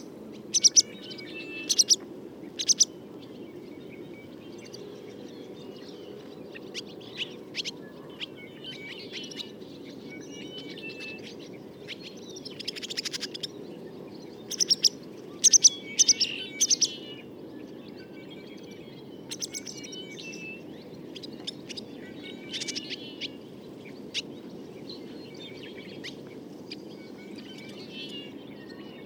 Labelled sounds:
Barn Swallow (Hirundo rustica)
- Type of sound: song